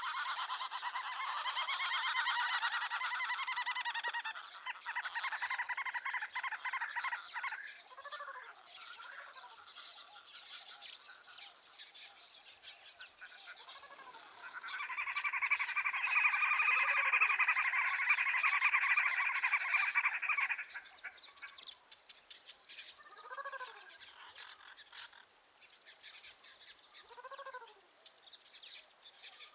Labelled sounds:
Green Wood Hoopoe (Phoeniculus purpureus)
- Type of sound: call